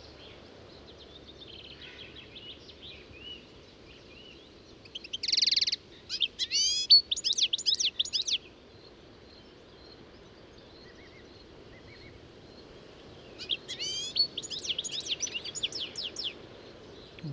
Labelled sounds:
European Goldfinch (Carduelis carduelis)
- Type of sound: song